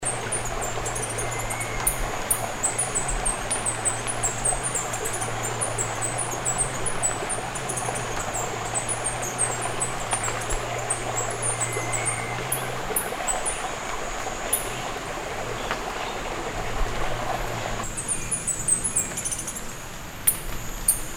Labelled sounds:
Orange-billed Sparrow (Arremon aurantiirostris)
- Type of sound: song
- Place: Amigos de Osa, Piro, Peninsula de Osa, Puntarenas, Costa Rica
- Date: 2009-07-18